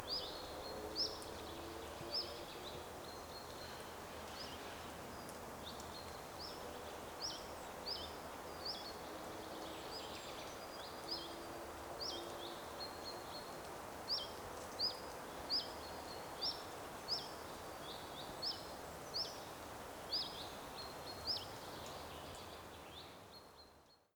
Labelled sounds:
Common Chiffchaff (Phylloscopus collybita)
- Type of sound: call
- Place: Naturpark Stromberg-Heuchelberg, Baden-Württemberg, Germany
- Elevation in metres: 260
- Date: 2017-03-26 18:05